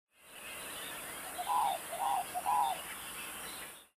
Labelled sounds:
Inca Dove (Columbina inca)
- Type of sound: song
- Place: Santa Ana National Wildlife Refuge, Texas, United States
- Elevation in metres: 30
- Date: 2011-01-24 11:18